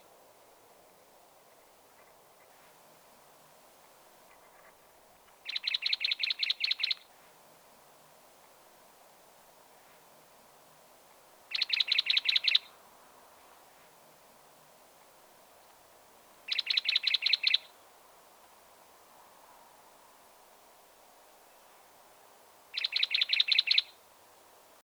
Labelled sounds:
Juniper Titmouse (Baeolophus ridgwayi)
- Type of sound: call